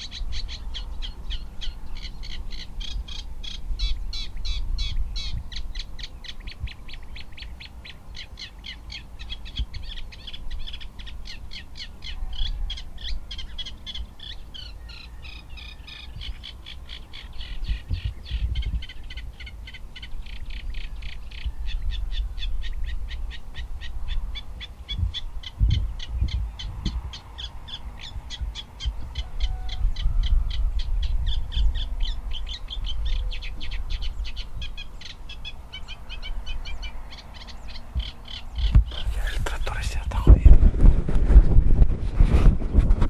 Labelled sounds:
Eurasian Reed Warbler (Acrocephalus scirpaceus)
- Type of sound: song